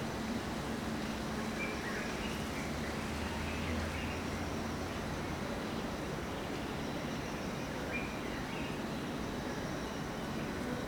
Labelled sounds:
Dark-capped Bulbul (Pycnonotus tricolor)
- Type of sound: song